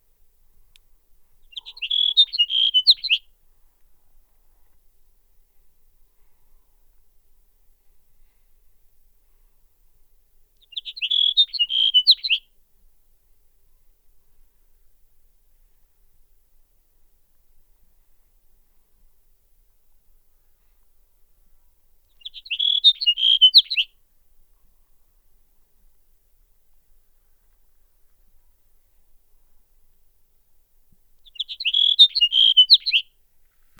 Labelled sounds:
Sagebrush Sparrow (Artemisiospiza nevadensis)
- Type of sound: song